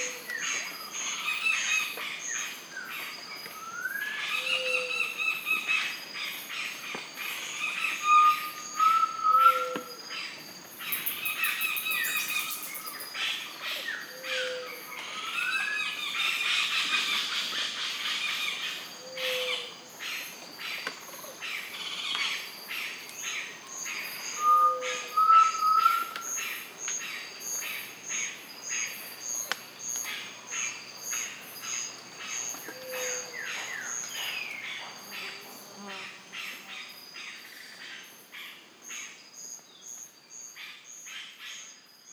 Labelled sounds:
Undulated Tinamou (Crypturellus undulatus)
- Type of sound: song